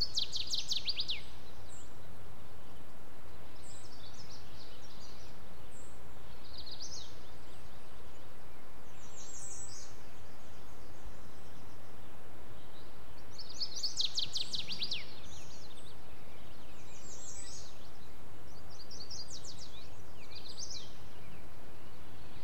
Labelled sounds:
Northern Waterthrush (Parkesia noveboracensis)
- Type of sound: song